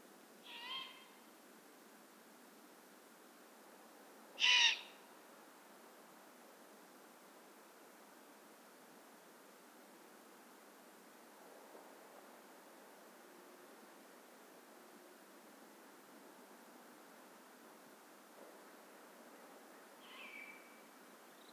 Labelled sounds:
Great Horned Owl (Bubo virginianus)